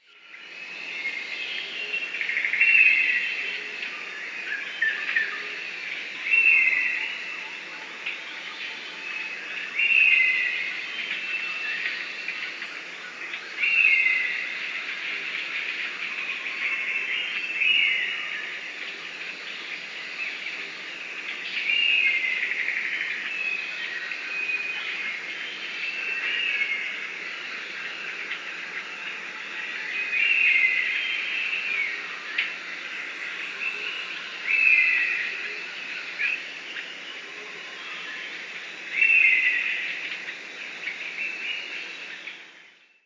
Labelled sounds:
Crested Honey Buzzard (Pernis ptilorhynchus)
- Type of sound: song
- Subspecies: torquatus
- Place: Belian Camp, Maliau Basin, Sabah, Malaysia
- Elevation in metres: 220
- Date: 2017-07-25 08:00